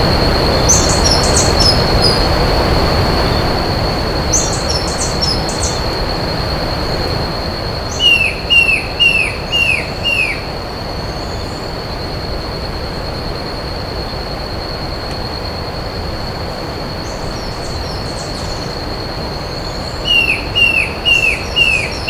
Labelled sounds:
Blue-lored Antbird (Percnostola immaculata)